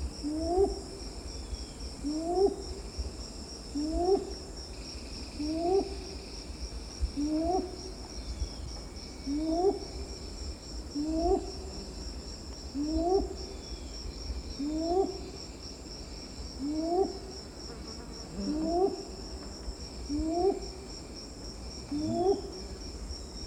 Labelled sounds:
Red-billed Ground Cuckoo (Neomorphus pucheranii)
- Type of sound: song